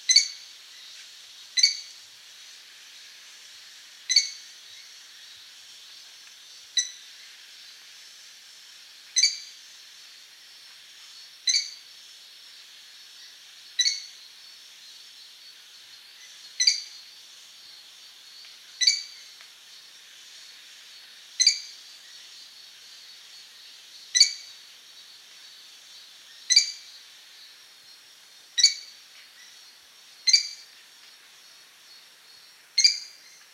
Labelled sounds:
White-bellied Tody-Tyrant (Hemitriccus griseipectus)